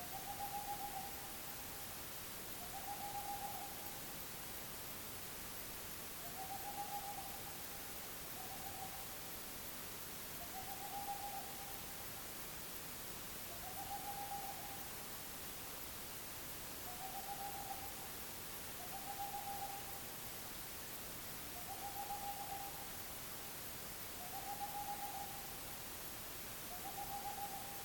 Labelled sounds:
Boreal Owl (Aegolius funereus)
- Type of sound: song